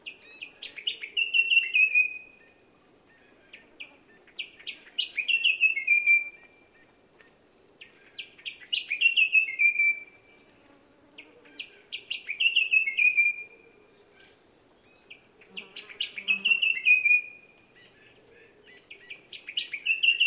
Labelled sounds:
Puvel's Illadopsis (Illadopsis puveli)
- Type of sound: song
- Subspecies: puveli
- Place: Station scientifique de Lamto, Ivory Coast
- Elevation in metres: 80
- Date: 2017-02-12 07:30
- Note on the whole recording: Singing perched at about 5 meters from ground